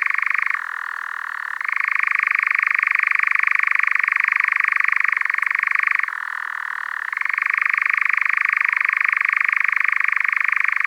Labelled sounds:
European Nightjar (Caprimulgus europaeus)
- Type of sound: song